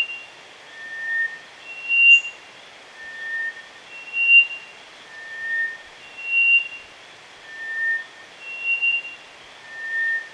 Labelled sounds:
Chestnut-breasted Wren (Cyphorhinus thoracicus)
- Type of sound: song